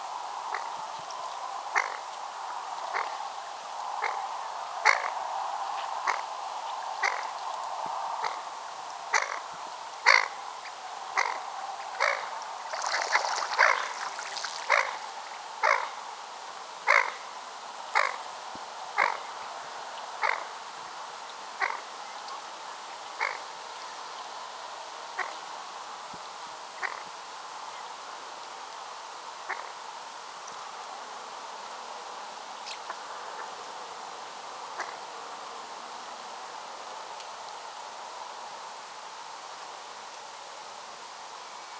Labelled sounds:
Barrow's Goldeneye (Bucephala islandica)
- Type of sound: alarm call, call
- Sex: female
- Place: Skútustaðir, Northeastern Region, Iceland
- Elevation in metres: 280
- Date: 2018-07-31 06:00